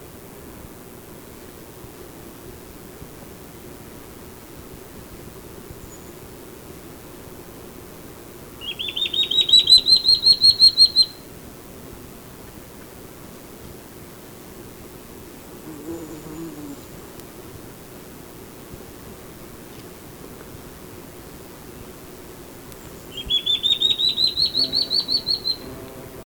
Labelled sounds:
Crescent-faced Antpitta (Grallaricula lineifrons)